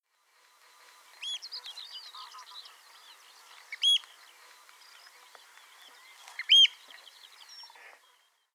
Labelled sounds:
Eurasian Oystercatcher (Haematopus ostralegus)
- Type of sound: flight call
- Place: Werkendam, Werkendam, Noord-Brabant, Netherlands
- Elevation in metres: 0
- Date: 2017-05-13 13:00